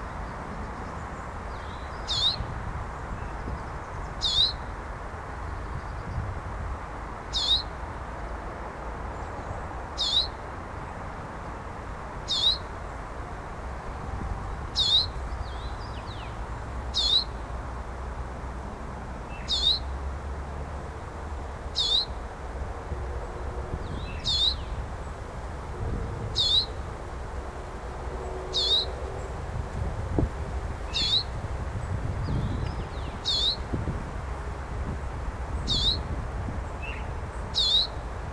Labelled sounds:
Common Rosefinch (Carpodacus erythrinus)
- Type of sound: begging call